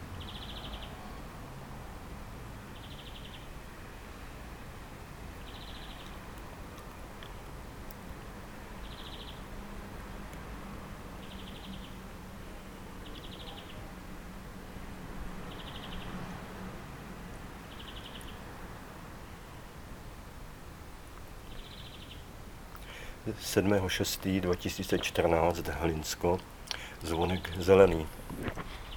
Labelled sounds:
European Greenfinch (Chloris chloris)
- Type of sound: song